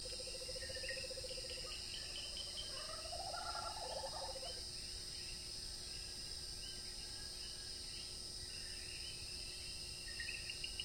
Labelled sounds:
Puerto Rican Owl (Gymnasio nudipes)
- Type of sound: call
- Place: Arecibo Observatory, Puerto Rico
- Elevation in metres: 320
- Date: 2012-03-09 04:16